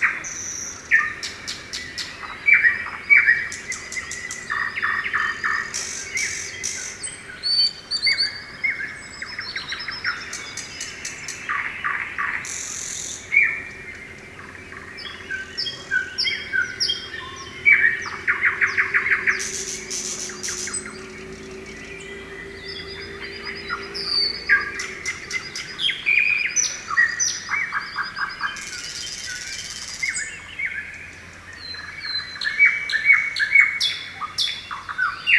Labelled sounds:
Thrush Nightingale (Luscinia luscinia)
- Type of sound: song